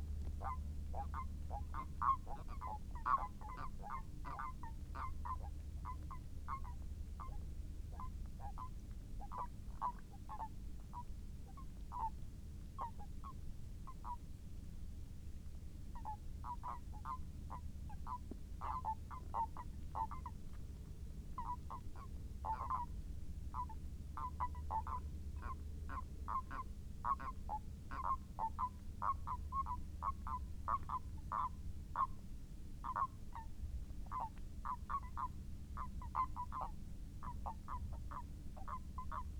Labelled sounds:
Common Toad (Bufo bufo)
- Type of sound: advertisement call